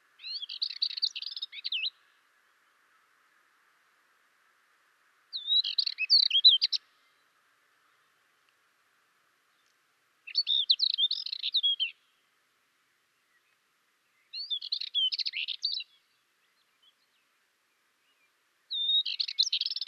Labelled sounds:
Spectacled Warbler (Curruca conspicillata)
- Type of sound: song